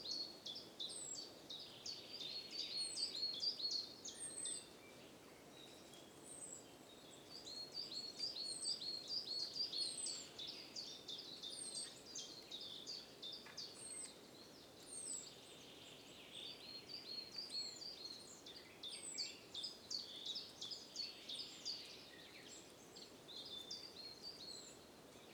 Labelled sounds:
Common Chaffinch (Fringilla coelebs)
- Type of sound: song